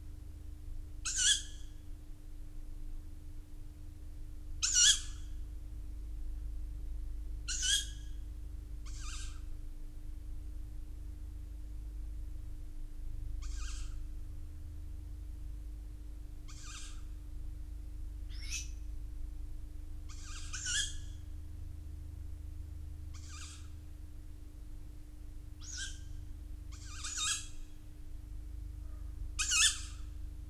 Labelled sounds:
Tawny Owl (Strix aluco)
- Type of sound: call